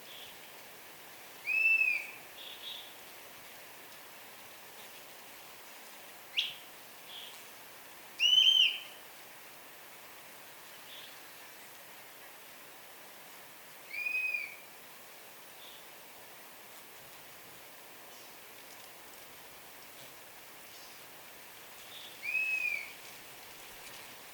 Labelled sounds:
Dusky-capped Flycatcher (Myiarchus tuberculifer)
- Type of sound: call